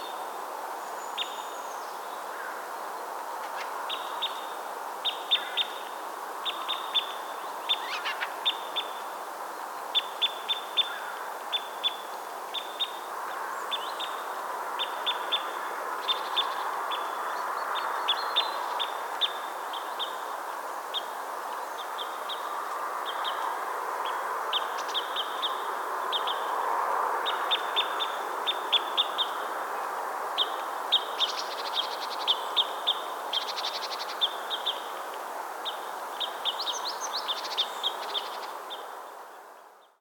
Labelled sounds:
Parrot Crossbill (Loxia pytyopsittacus)
- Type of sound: flight call